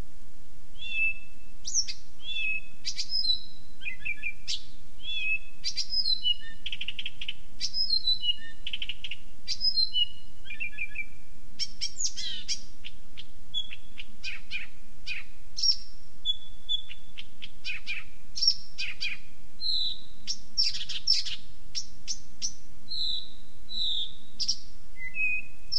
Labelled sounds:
Blyth's Reed Warbler (Acrocephalus dumetorum)
- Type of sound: song